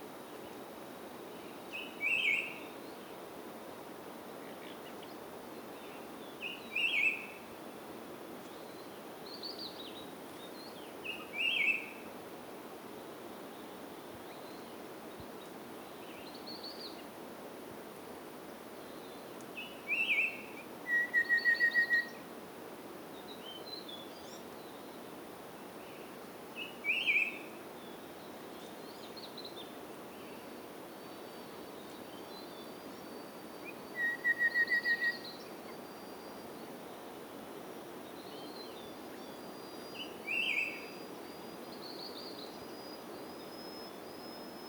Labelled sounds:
Rufous-capped Babbler (Cyanoderma ruficeps)
- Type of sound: song